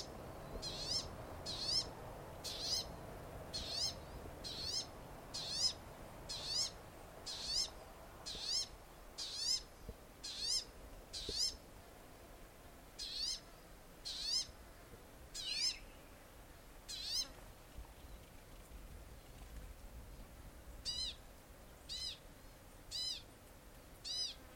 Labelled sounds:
Nile Valley Sunbird (Hedydipna metallica)